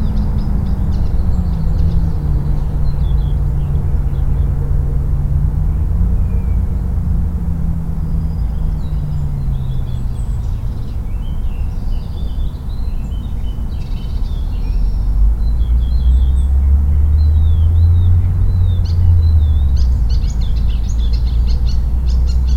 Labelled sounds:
Icterine Warbler (Hippolais icterina)
- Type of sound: song